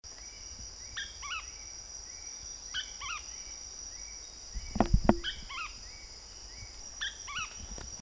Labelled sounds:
Ruddy Spinetail (Synallaxis rutilans)
- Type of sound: song
- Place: Machadinho d'Oeste, Rondônia, Brazil
- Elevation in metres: 120
- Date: 2014-01-28 10:00